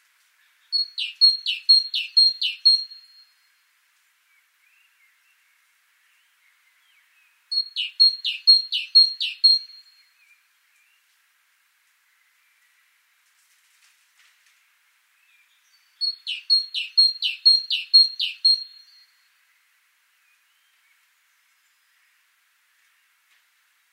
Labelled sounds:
Great Tit (Parus major)
- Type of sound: song